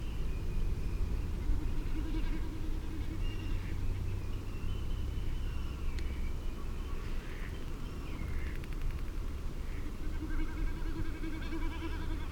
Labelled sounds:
Common Snipe (Gallinago gallinago)
- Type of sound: song
- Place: Tobermory, Argyll and Bute, Scotland, United Kingdom
- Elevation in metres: 0
- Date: 2009-04-25
- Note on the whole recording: Snipe song ... not filtered ... parabolic ... background noise ... late evening